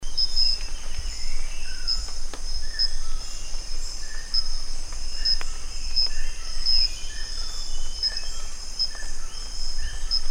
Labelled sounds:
Ruddy Kingfisher (Halcyon coromanda)
- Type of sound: call, calls (perched)
- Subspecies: rufa
- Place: Palau Batudaka, Togian Islands, nr Taningkola, Indonesia
- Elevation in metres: 30
- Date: 2011-06-20 06:40